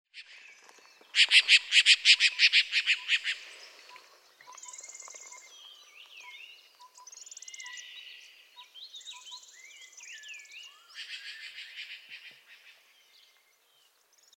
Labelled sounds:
Yellow-billed Blue Magpie (Urocissa flavirostris)
- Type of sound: call
- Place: Upper Mandala road, Arrunachal Pradesh, India
- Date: 2018-04-05 07:00